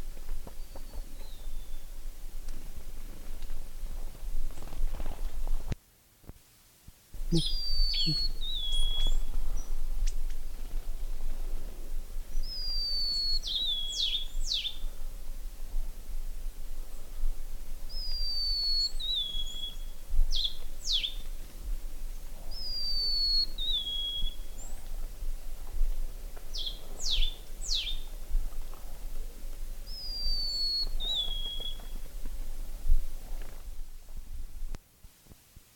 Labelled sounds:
Buff-breasted Mountain Tanager (Dubusia taeniata)